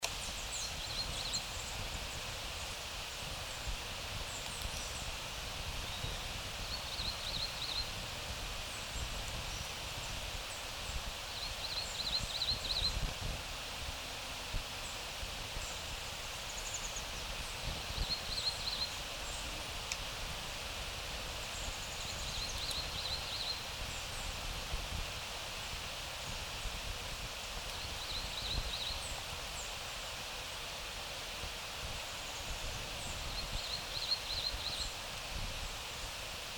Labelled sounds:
Rufous-crowned Greenlet (Hylophilus poicilotis)
- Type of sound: song
- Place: Parque Nacional Itatiaia (Hotel Simon), Rio de Janeiro, Brazil
- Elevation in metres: 1080
- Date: 2004-02-25